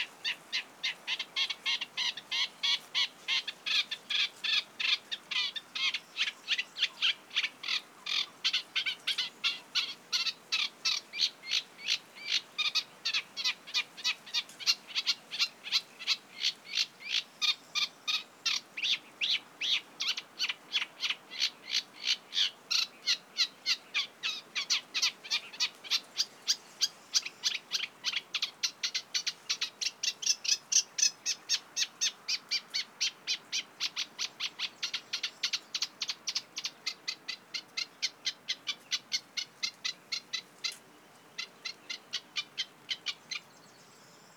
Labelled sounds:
Eurasian Reed Warbler (Acrocephalus scirpaceus)
- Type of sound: song